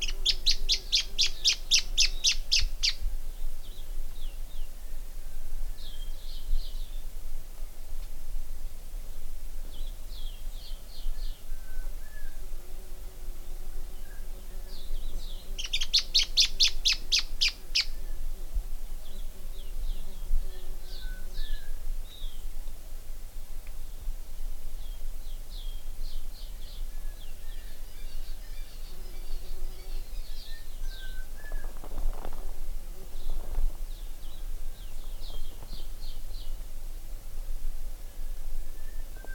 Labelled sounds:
White-throated Tyrannulet (Mecocerculus leucophrys)